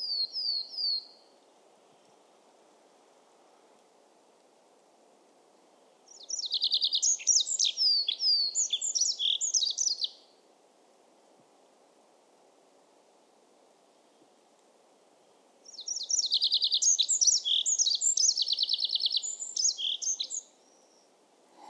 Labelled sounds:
Olive-backed Pipit (Anthus hodgsoni)
- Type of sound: song